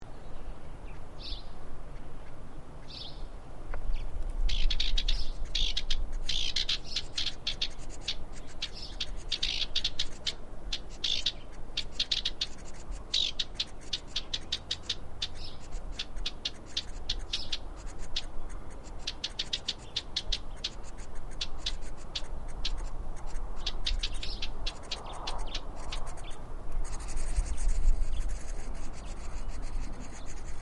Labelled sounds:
House Wren (Troglodytes aedon)
- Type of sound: call
- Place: Putah Creek Riparian Area, Davis, Yolo Cty, California, United States
- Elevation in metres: 22
- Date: 2012-06-23 13:00
- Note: parent bird bringing food to nest cavity, while calling. muffled chatter is from nest young